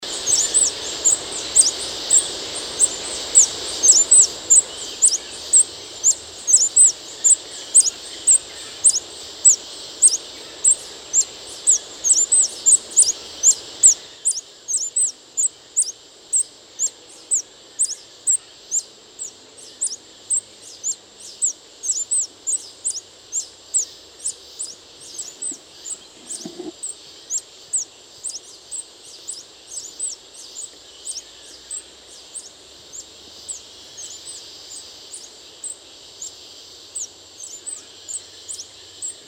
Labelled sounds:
Stripe-throated Hermit (Phaethornis striigularis)
- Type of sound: song
- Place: Las Brisas Nature Reserve. Pocora Siquirres, Costa Rica
- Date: 2013-06-06 7:22